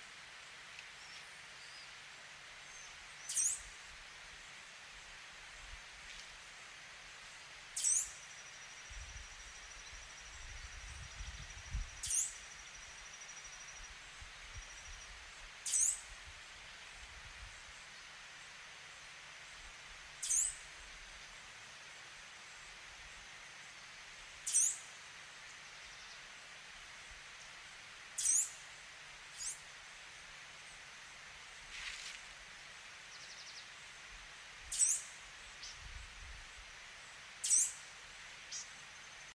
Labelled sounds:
Swallow Tanager (Tersina viridis)
- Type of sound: song